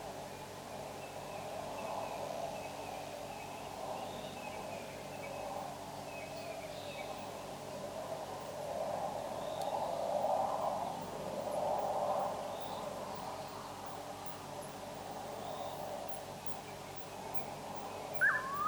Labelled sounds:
Fiery-necked Nightjar (Caprimulgus pectoralis)
- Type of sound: call